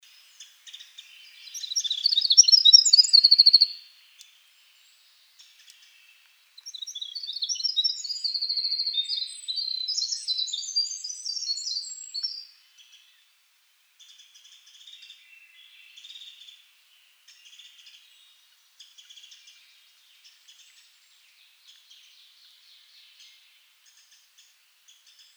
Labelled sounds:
Winter Wren (Troglodytes hiemalis)
- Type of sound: call, song
- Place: Beatton Provincial Park, British Columbia, Canada
- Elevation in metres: 700
- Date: 2014-06-18 04:47
- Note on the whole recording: Individual No 2, 2nd recording of it